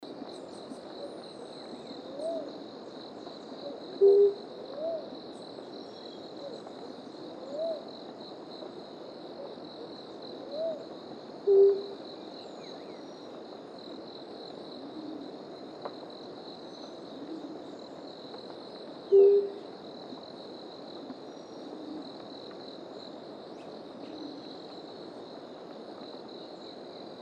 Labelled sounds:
Amethyst Brown Dove (Phapitreron amethystinus)
- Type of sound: song
- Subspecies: amethystinus
- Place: New Bataan, Compostela Valley, Davao Region, Philippines
- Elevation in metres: 1100
- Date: 2020-02-12 06:12